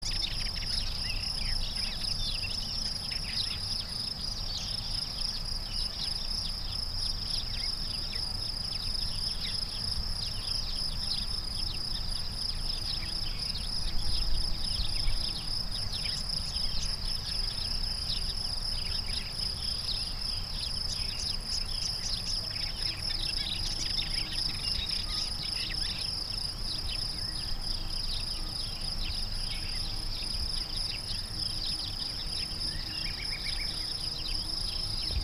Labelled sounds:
Melodious Warbler (Hippolais polyglotta)
- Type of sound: song
- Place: Sierra de Segura (near Santiago de la Espada), Jaén, Andalucía, Spain
- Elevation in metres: 1300
- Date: 2020-05-02 17:00